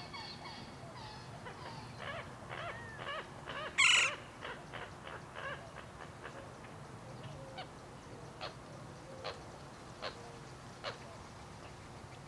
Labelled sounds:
Gila Woodpecker (Melanerpes uropygialis)